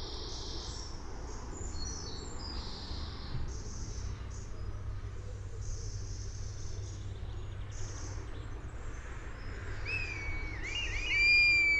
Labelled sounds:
Red Kite (Milvus milvus)
- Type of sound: call